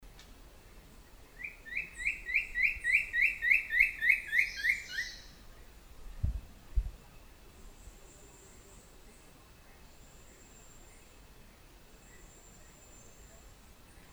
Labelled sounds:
Cocoa Woodcreeper (Xiphorhynchus susurrans)
- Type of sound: song
- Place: Limon, Costa Rica
- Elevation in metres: 170
- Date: 2014-04-05 11:30